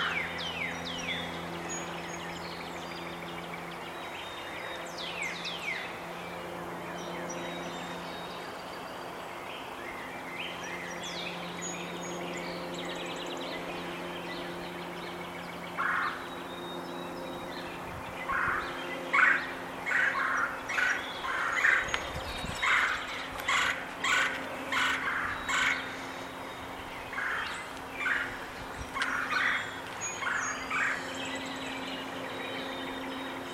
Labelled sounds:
Red-bellied Woodpecker (Melanerpes carolinus)
- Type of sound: call